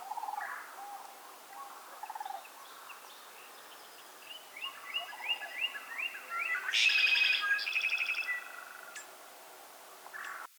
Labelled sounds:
Red-winged Blackbird (Agelaius phoeniceus)
- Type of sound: song